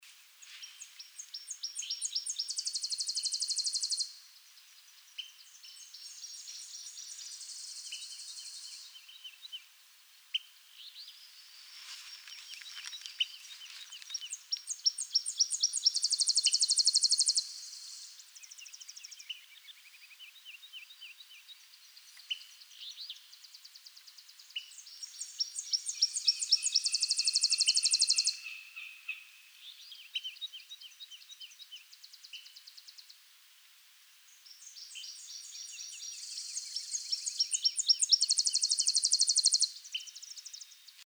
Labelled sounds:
Tennessee Warbler (Leiothlypis peregrina)
- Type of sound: song
- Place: Pipeline Mainline Road, Fort Nelson, British Columbia, Canada
- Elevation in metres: 300
- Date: 2014-06-17 07:35
- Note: Individual No 2 recorded here today